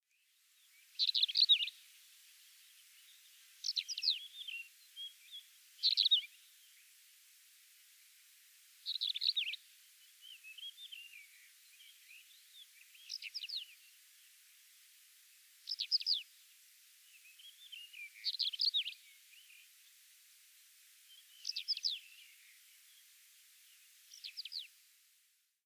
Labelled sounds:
Pied Wheatear (Oenanthe pleschanka)
- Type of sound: song
- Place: Kenshektau mountains, South Kazakhstan province, Kazakhstan
- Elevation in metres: 800
- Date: 2012-04-29 08:30
- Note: white-throated ('vittata') morph in flight